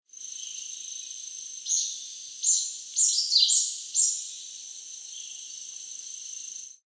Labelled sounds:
Yellow-margined Flatbill (Tolmomyias flavotectus)
- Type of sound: song
- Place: La Selva biological station, Heredia, Costa Rica
- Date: 2010-03-13 16:45